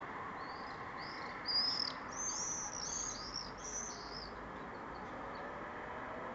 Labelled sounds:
Common Swift (Apus apus)
- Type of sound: call, flight call
- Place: Cheboksary, gorod Cheboksary, Chuvashia, Russian Federation
- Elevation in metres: 160
- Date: 2013-06-03 20:00